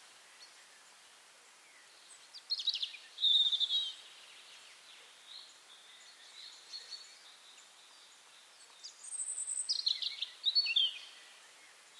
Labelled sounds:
European Robin (Erithacus rubecula)
- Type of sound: song